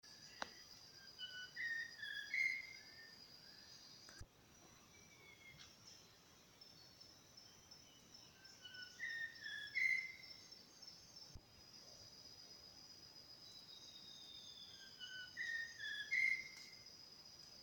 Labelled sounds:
Red-crowned Ant Tanager (Habia rubica)
- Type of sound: song
- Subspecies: peruviana
- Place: Pôrto Acre, Porto Acre, State of Acre, Brazil
- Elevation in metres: 150
- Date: 2018-06-06 09:10